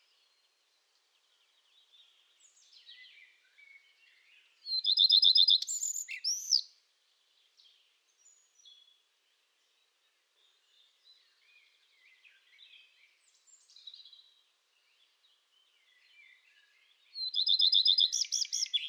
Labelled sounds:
Common Redstart (Phoenicurus phoenicurus)
- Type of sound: song